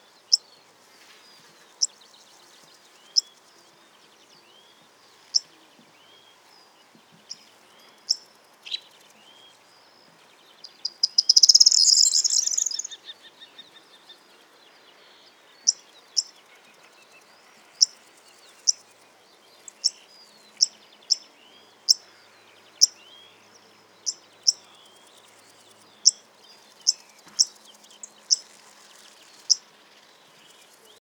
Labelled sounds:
Corn Bunting (Emberiza calandra)